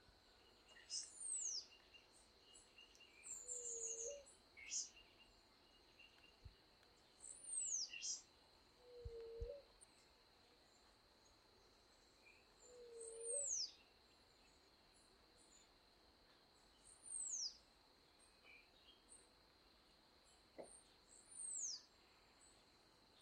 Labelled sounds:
Bananaquit (Coereba flaveola)
- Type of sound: song
- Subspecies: intermedia
- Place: Pichincha: Mindo 1275 m, Ecuador
- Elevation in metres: 1300
- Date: 2023-08-23 07:00